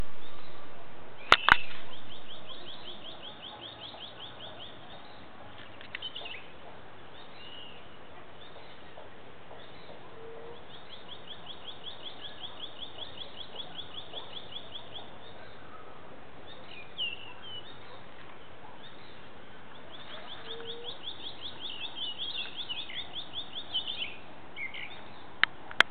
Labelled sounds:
Scrub Greenlet (Hylophilus flavipes)
- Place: Loma Merchán, Bucaramanga, Colombia
- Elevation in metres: 1200
- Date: 2022-07-09 08:30